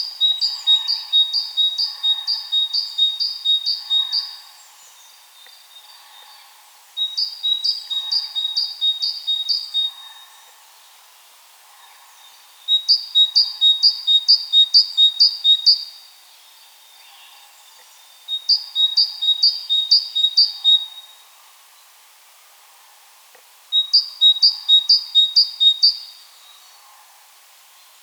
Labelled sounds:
Great Tit (Parus major)
- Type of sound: song
- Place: Lachaussée, Meuse, Grand Est, France
- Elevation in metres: 220
- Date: 2019-02-17 09:00